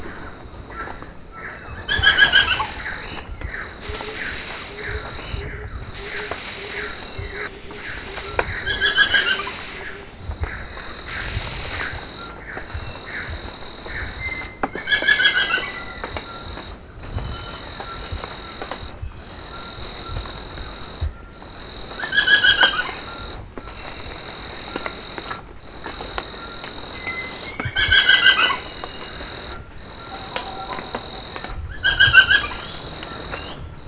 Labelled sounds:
Buff-throated Foliage-gleaner (Automolus ochrolaemus)
- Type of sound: call
- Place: Yasuni Research Station, Ecuador
- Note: series of six calls, unprompted. Habitat: Evergreen lowland forest, Terra firme forest, Ridge-top. Ref: EC0203B